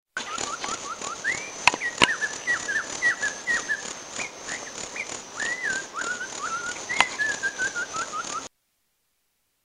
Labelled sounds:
Snowy-crowned Robin-Chat (Cossypha niveicapilla)
- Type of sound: song
- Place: Parike Wood, near Kibungo, SE Rwanda, Rwanda
- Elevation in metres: 1400
- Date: 2009-10-11 11:30